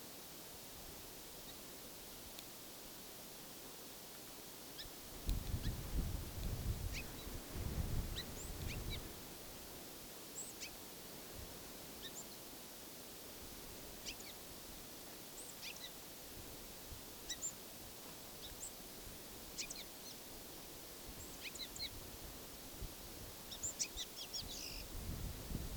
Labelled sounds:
Blue-grey Gnatcatcher (Polioptila caerulea)